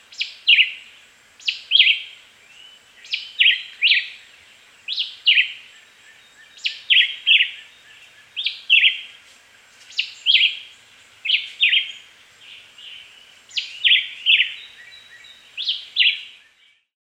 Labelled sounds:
Black-whiskered Vireo (Vireo altiloquus)
- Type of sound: song